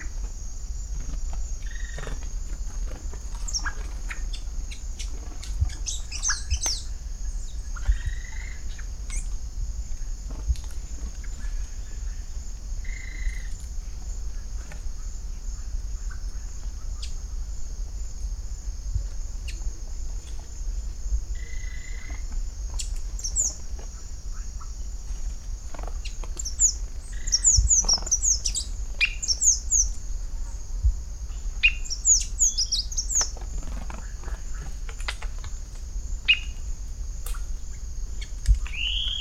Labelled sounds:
Chestnut-vented Conebill (Conirostrum speciosum)